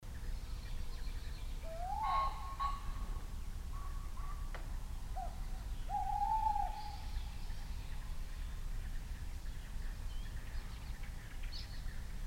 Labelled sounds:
Tawny Owl (Strix aluco)
- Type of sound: call
- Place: Ryedale District, (near Helperthorpe), North Yorkshire, England, United Kingdom
- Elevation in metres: 70
- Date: 2020-03-17 05:00